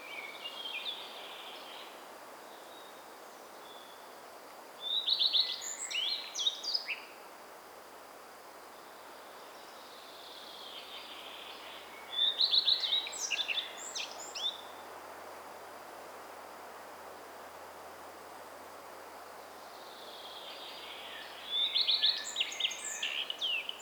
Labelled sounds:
Common Redstart (Phoenicurus phoenicurus)
- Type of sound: song